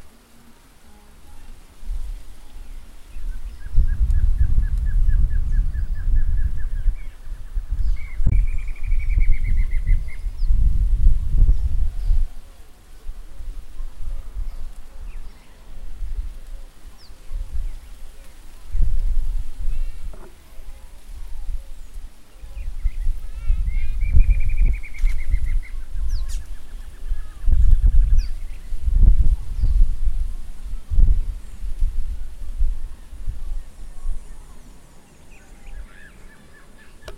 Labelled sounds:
Black-crested Antshrike (Sakesphorus canadensis)
- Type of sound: song